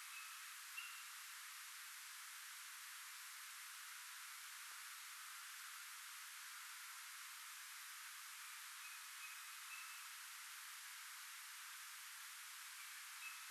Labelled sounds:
Northern Goshawk (Accipiter gentilis)
- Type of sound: call